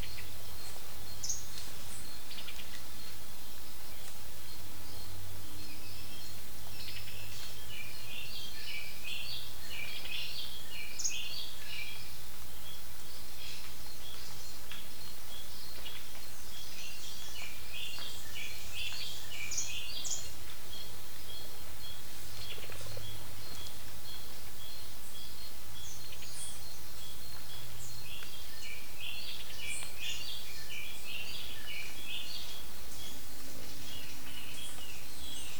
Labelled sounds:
Grey-breasted Wood Wren (Henicorhina leucophrys)
- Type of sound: song